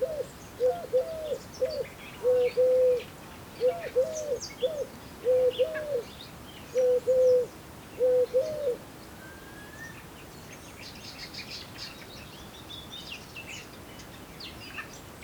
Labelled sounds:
Eurasian Collared Dove (Streptopelia decaocto)
- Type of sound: song